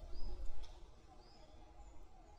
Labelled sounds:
Common Chiffchaff (Phylloscopus collybita)
- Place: Styrsö, Sweden
- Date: 2022-10-02 10:00